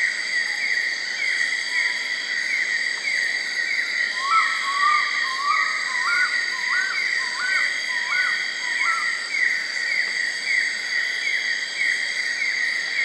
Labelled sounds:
Oriental Bay Owl (Phodilus badius)
- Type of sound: song